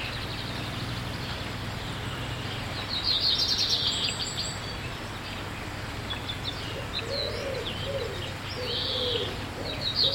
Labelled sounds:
Common Redstart (Phoenicurus phoenicurus)
- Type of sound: song